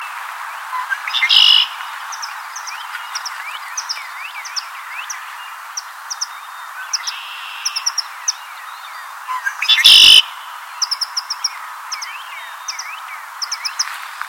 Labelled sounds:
Red-winged Blackbird (Agelaius phoeniceus)
- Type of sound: call, song
- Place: Peterborough, Peterborough County, Ontario, Canada
- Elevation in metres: 220
- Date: 2016-03-08 08:00
- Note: Calling and singing from phragmites at distance of 20 feet. Recording amplified and high pass filter